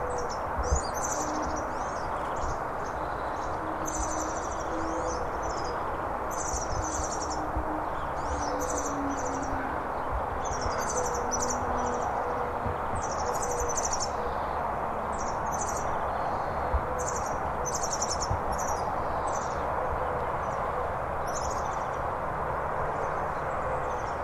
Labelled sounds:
European Serin (Serinus serinus)